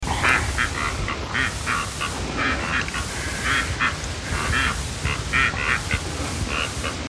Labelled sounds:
Karoo Korhaan (Eupodotis vigorsii)
- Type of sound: call
- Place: R361 south of Kenhardt, Northern Cape, South Africa
- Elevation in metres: 854
- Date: 2003-09-19